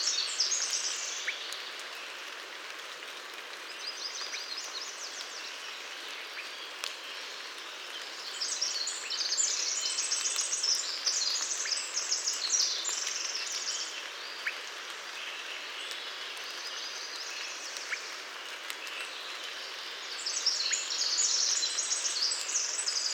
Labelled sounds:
Swainson's Thrush (Catharus ustulatus)
- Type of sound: call